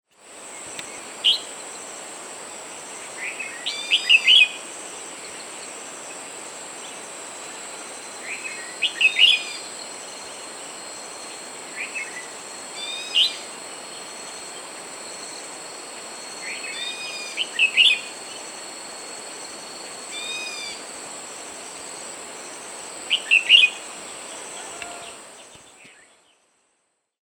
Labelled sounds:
Red-whiskered Bulbul (Pycnonotus jocosus)
- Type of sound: song
- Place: Nabang-Xima trail, Nabang, Dehong, Yunnan, China
- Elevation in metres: 450
- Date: 2008-05-28 17:25